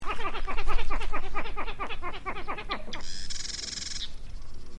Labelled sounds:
Pied-billed Grebe (Podilymbus podiceps)
- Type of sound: call
- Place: Marble Hot Springs Rd, Plumas Cty, California, United States
- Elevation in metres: 1500
- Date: 2012-06-17 08:38
- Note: Parent birds swimming in roadside wetland, near nest